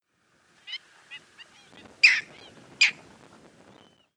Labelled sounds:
Striated Heron (Butorides striata)
- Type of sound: call
- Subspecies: javanica
- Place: Sungai Raya, Kabupaten Aceh Timur, Aceh, Indonesia
- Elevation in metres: 0
- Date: 2019-10-20 10:30